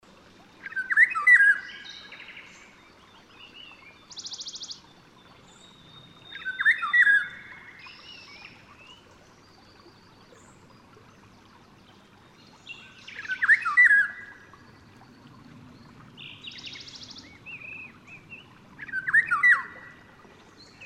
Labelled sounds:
Eurasian Golden Oriole (Oriolus oriolus)
- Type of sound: song
- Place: Torrent de Masquefa, Spain
- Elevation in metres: 180
- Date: 2017-05-01 08:00